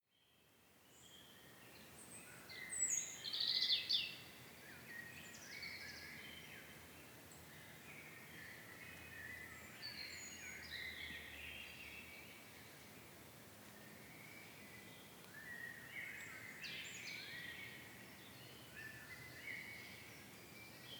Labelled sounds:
European Robin (Erithacus rubecula)
- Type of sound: song
- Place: Naturpark Stromberg-Heuchelberg, Baden-Württemberg, Germany
- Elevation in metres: 400
- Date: 2020-03-28 18:20
- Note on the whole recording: Unattended recording from frequently used forest track in mixed forest. High-pass filter 75 Hz 48 dB, 400 Hz 6 dB. Equipment: Sony PCM-D100. Extract from XC561950. Not exact location due to conservation. Under the wings of Northern Goshawk - Soundscapes